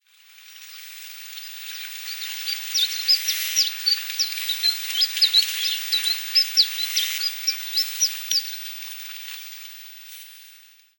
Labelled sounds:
Common Chiffchaff (Phylloscopus collybita)
- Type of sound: song
- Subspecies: tristis
- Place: Lido Campanello - Lido Ronchi, Verona, Veneto, Italy
- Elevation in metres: 70
- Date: 2010-04-03 10:00
- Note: PICTURE